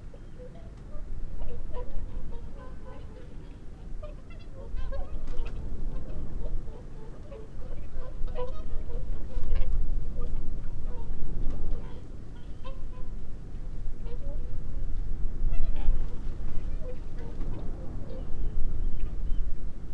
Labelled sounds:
Whooper Swan (Cygnus cygnus)